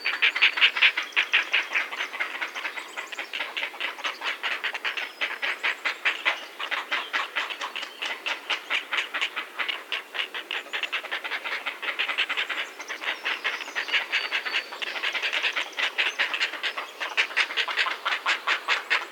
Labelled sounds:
Great Blue Heron (Ardea herodias)
- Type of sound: call